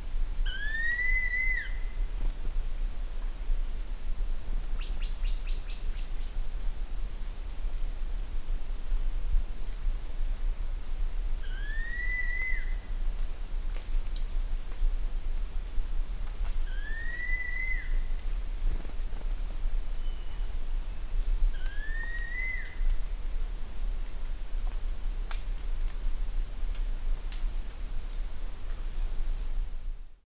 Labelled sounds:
Rufous-tailed Flatbill (Ramphotrigon ruficauda)